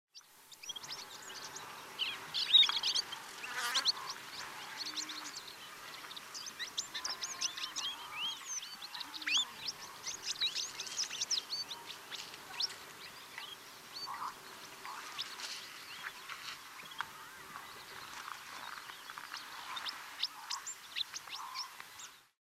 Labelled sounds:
Ethiopian Siskin (Serinus nigriceps)
- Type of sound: call, song
- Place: Debre Libanos area, Ethiopia
- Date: 2015-12-01 11:00